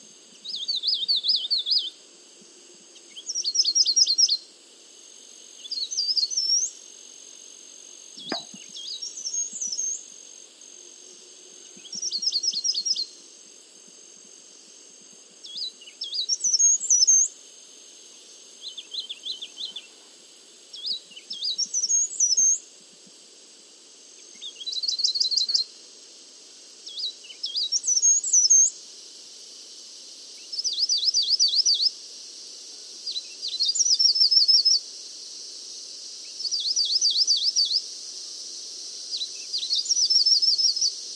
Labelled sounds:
Island Leaf Warbler (Phylloscopus poliocephalus)
- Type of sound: song
- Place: Primary hill forest, East Morotai, Morotai Island, North Maluku, Indonesia
- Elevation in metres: 620
- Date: 2017-07-12 15:30